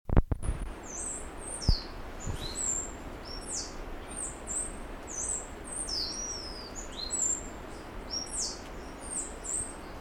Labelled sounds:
Grey-browed Brushfinch (Arremon assimilis)